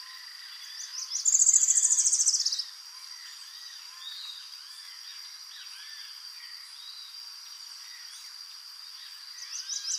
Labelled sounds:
Tropical Parula (Setophaga pitiayumi)
- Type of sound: song
- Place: Reserva Ecológica de Guapi Açu (REGUA), RJ, Brazil
- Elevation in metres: 30
- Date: 2015-11-01 07:00